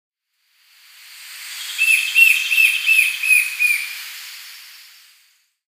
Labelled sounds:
White-shouldered Fire-eye (Pyriglena leucoptera)
- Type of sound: song
- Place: Guaraú, Peruíbe, São Paulo, Brazil
- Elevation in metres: 70
- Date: 2020-11-04 05:22
- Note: One burst of natural song, hi-pass filtered. Audiomoth at 32kHz